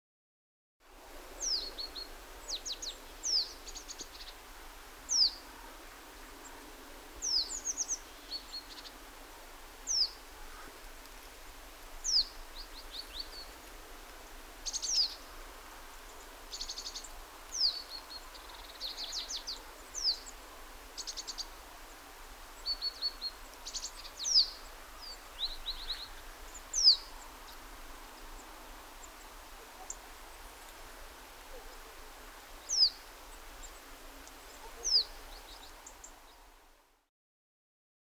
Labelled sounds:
Common Reed Bunting (Emberiza schoeniclus)
- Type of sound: call
- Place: Gmina Wiśniewo (near Lipowiec Kościelny), mławski, mazowieckie, Poland
- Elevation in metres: 120
- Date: 2017-11-28 09:00